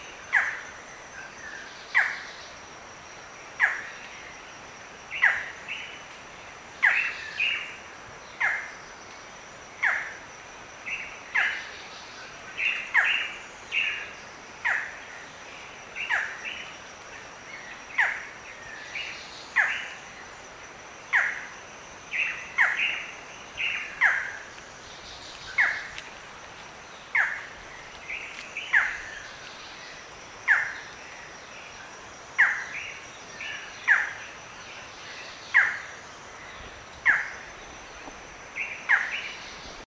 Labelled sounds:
Barred Forest Falcon (Micrastur ruficollis)
- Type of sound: call